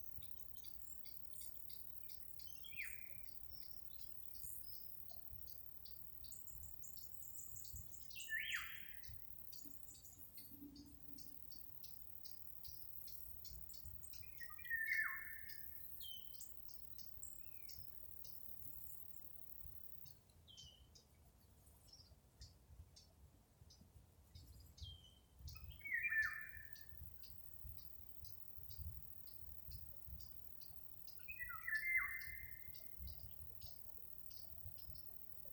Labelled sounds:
Eurasian Golden Oriole (Oriolus oriolus)
- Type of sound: song